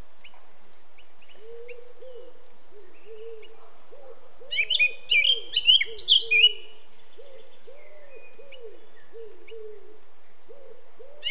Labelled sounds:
Eurasian Blackcap (Sylvia atricapilla)
- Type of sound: song